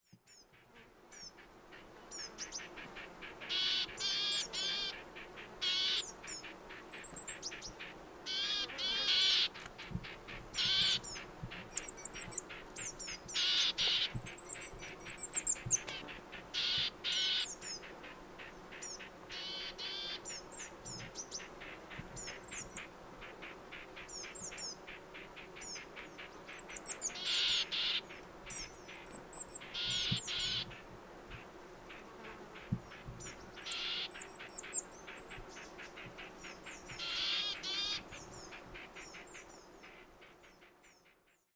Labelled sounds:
Willow Tit (Poecile montanus)
- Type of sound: alarm call, call
- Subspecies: songarus
- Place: Jyrgalan - hike to lake, Kyrgyzstan
- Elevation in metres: 2600
- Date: 2019-07-31 12:00